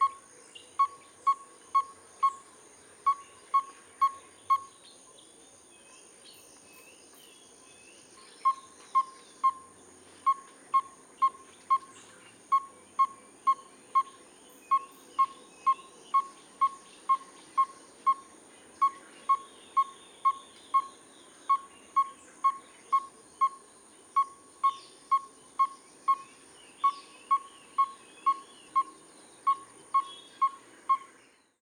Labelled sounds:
Yellow-rumped Tinkerbird (Pogoniulus bilineatus)
- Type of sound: song